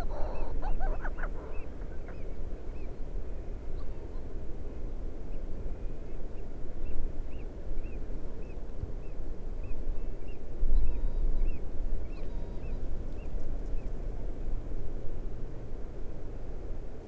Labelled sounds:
Manx Shearwater (Puffinus puffinus)